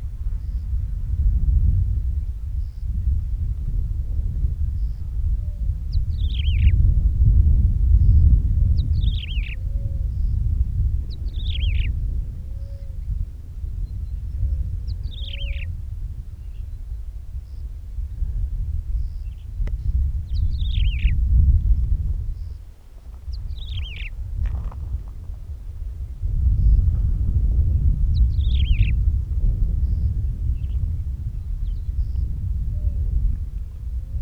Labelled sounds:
Levaillant's Cisticola (Cisticola tinniens)
- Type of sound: call